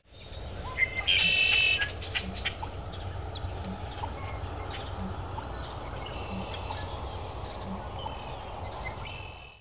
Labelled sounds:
American Bittern (Botaurus lentiginosus)
- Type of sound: song
- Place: Orchard, Morgan County, Colorado, United States
- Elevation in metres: 1400
- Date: 2016-06-02 07:50
- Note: Quiet singing American Bittern in cattail marsh just south of Jackson Lake SP